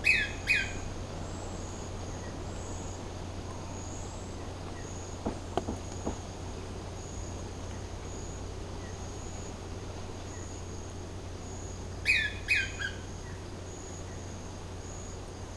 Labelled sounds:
Brownish Twistwing (Cnipodectes subbrunneus)